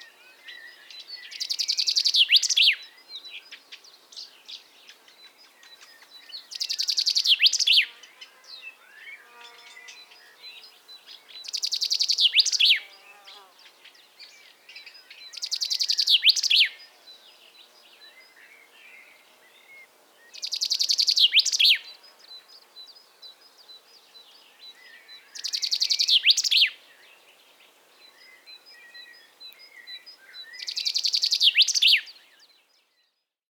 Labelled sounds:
Common Chaffinch (Fringilla coelebs)
- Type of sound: song